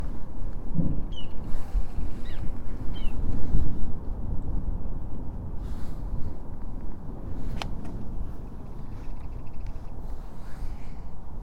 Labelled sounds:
Ruddy Turnstone (Arenaria interpres)
- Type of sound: call
- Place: Bangor, Gwynedd, Wales, United Kingdom
- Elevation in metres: 20
- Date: 2022-04-08 17:30